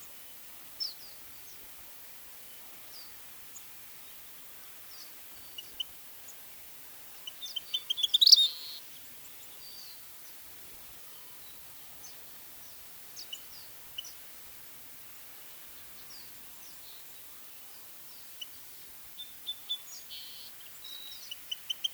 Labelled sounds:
Vermilion Flycatcher (Pyrocephalus obscurus)
- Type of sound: song